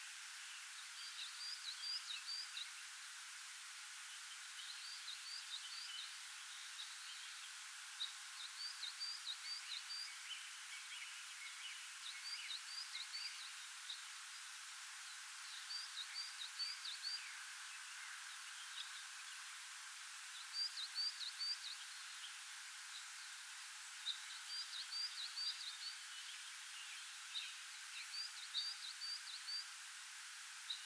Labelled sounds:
Coal Tit (Periparus ater)
- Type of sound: song